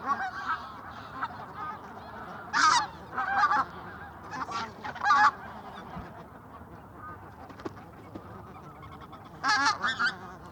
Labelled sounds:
Pink-footed Goose (Anser brachyrhynchus)
- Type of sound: call